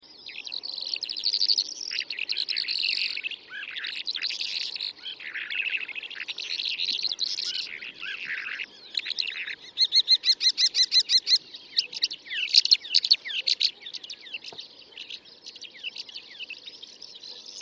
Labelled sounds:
Calandra Lark (Melanocorypha calandra)
- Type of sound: flight song, song
- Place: Alfés, el Segrià, Catalunya, Spain
- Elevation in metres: 220
- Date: 2017-05-07 06:45